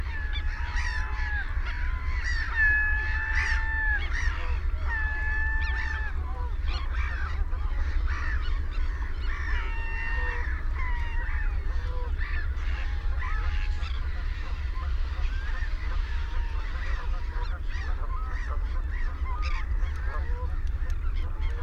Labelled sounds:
Black-headed Gull (Chroicocephalus ridibundus)
- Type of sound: call, flight call
- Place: Suffolk Coastal District, Suffolk, England, United Kingdom
- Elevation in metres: 0
- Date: 2005-04-21 20:09